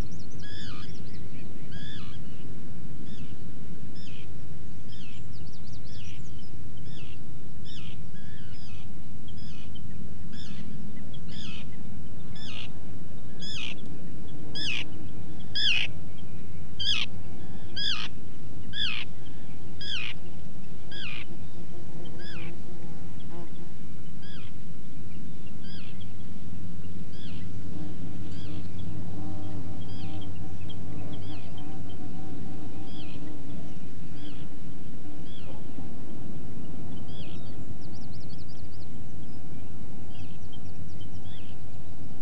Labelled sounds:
Common Tern (Sterna hirundo)
- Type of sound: flight call